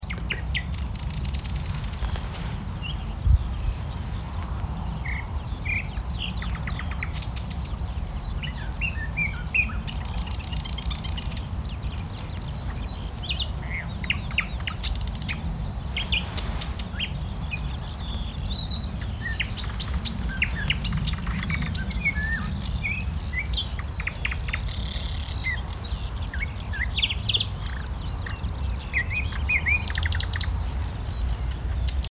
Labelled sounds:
Common Nightingale (Luscinia megarhynchos)
- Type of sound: song
- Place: Yuzhnens'ka city council (near Yuzhne), Lymanskyi district, Odes'ka oblast, Ukraine
- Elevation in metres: 20
- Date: 2021-05-03 11:30